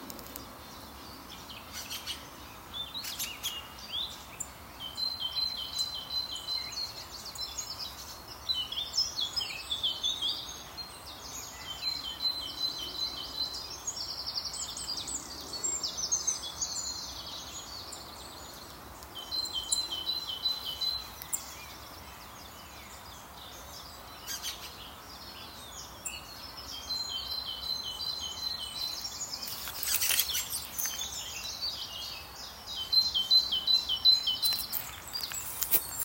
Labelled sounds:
Ring Ouzel (Turdus torquatus)
- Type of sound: alarm call, call
- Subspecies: torquatus
- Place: Almere, Almere, Flevoland, Netherlands
- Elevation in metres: 0
- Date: 2024-04-08 09:30